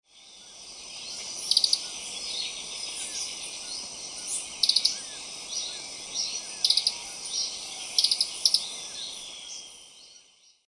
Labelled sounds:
Common Tody-Flycatcher (Todirostrum cinereum)
- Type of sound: calls
- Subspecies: sclateri
- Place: Esmeraldas: Playa de Oro, village and vicinity, Río Santiago, Ecuador
- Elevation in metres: 60
- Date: 1997-02-18